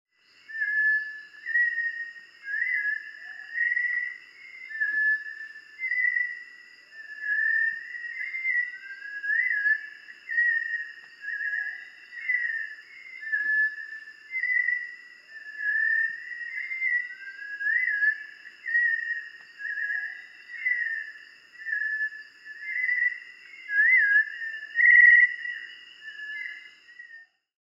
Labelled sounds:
White-necked Thrush (Turdus albicollis)